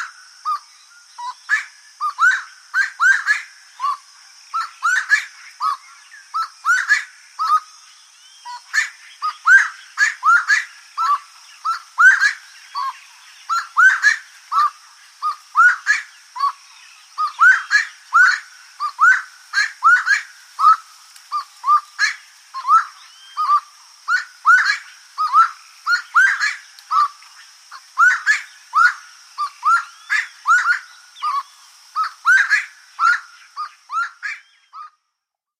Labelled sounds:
Slaty-breasted Wood Rail (Aramides saracura)
- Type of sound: song